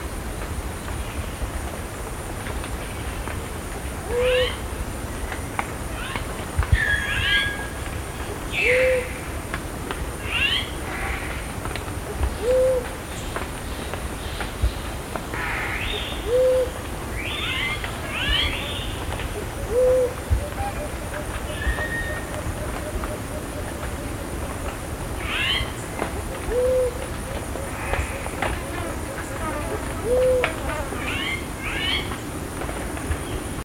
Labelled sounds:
Makira Honeyeater (Meliarchus sclateri)
- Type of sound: call